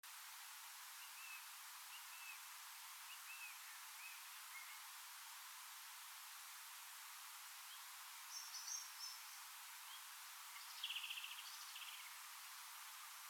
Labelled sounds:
Common Blackbird (Turdus merula)
- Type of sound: alarm call, call
- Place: Siebentischwald, Augsburg, Bavarian Swabia, Bavaria -rewe.tassi 1, Germany
- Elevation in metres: 500
- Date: 2017-03-10 18:00